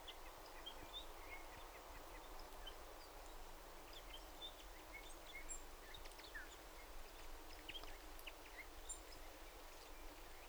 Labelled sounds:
Red Crossbill (Loxia curvirostra)